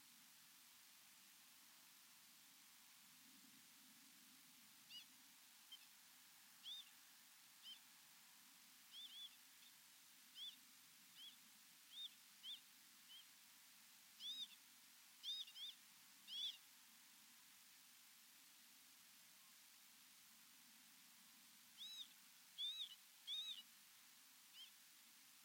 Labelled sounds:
Northern Lapwing (Vanellus vanellus)
- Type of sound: alarm call